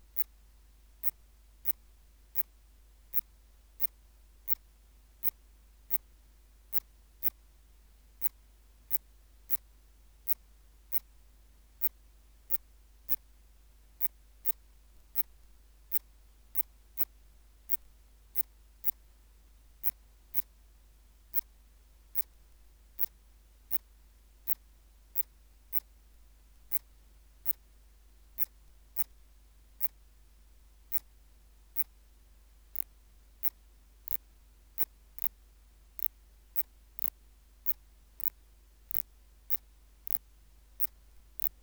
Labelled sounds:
Mediterranean Katydid (Phaneroptera nana)
- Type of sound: ? calling song